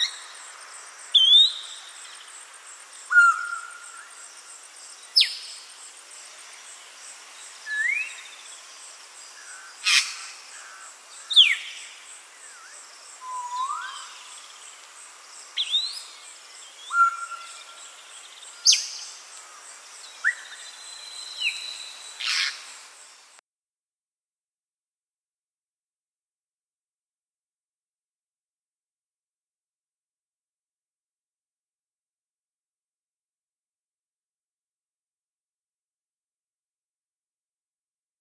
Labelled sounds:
Grey Parrot (Psittacus erithacus)
- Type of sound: song
- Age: adult
- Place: University of Ghana campus, Accra, Ghana
- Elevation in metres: 100
- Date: 2021-11-23 06:15
- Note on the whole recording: Single bird singing from top of trees in busy area of University of Ghana campus